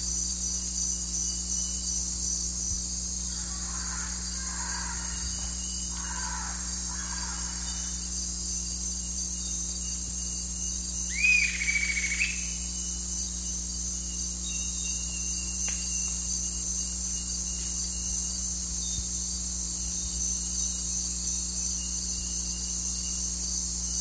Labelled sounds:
Curve-billed Scythebill (Campylorhamphus procurvoides)